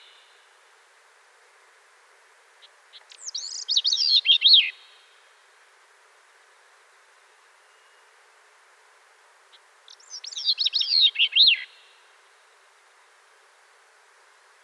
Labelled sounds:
Grey-cheeked Thrush (Catharus minimus)
- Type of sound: song